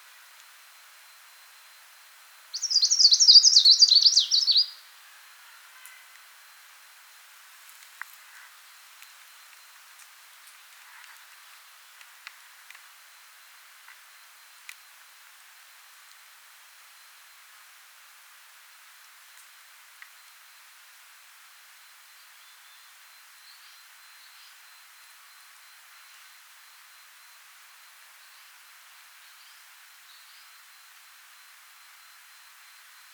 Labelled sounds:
Two-barred Warbler (Phylloscopus plumbeitarsus)
- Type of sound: song